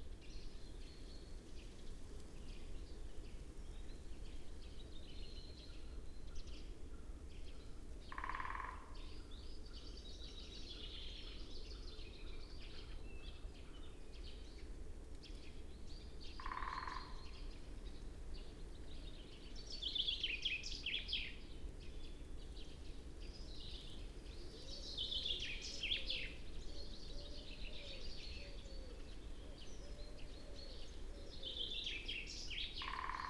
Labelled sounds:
Great Spotted Woodpecker (Dendrocopos major)
- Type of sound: drumming